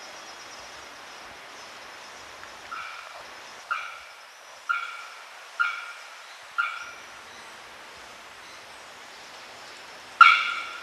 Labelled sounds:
Bearded Bellbird (Procnias averano)